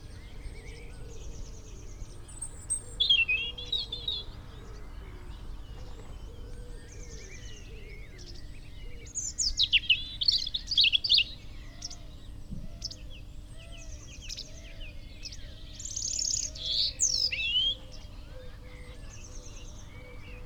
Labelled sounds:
European Robin (Erithacus rubecula)
- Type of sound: song
- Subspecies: melophilus
- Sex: male
- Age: adult
- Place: Ryedale District, (near Helperthorpe), North Yorkshire, England, United Kingdom
- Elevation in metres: 80
- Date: 2021-03-20 07:01
- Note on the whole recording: Robin song ... xlr SASS to Zoom H5 ... unattended extended recording ... background noise